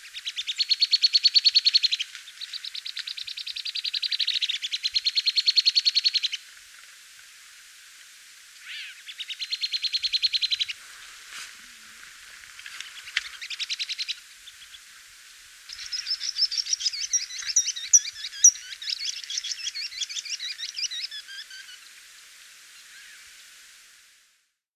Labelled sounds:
Canyon Canastero (Asthenes pudibunda)
- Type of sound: song